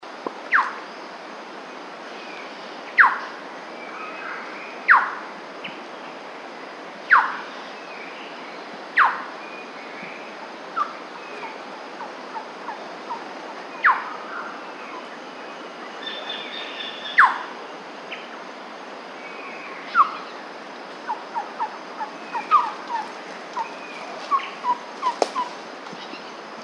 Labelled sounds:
Rusty Pitohui (Pseudorectes ferrugineus)
- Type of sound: call
- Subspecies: clarus
- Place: Varirata National Park, National Capital District, Papua New Guinea
- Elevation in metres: 750
- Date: 2007-07-01 08:51